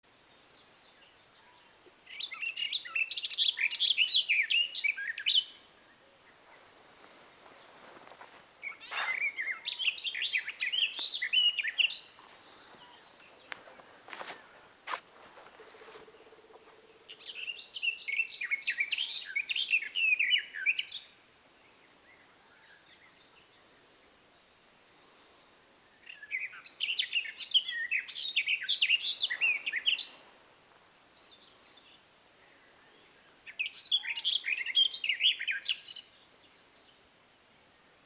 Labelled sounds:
Barred Warbler (Curruca nisoria)
- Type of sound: song
- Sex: male
- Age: adult
- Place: Malyi Ermuchash, Kilemarskiy Rayon, Mari El Republic, Russian Federation
- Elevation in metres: 90
- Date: 2023-06-26 04:30